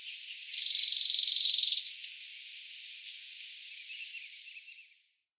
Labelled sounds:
Streak-capped Antwren (Terenura maculata)
- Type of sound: song
- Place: Reserva Ecológica de Guapi Açu (REGUA), RJ, Brazil
- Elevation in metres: 30
- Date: 2015-09-18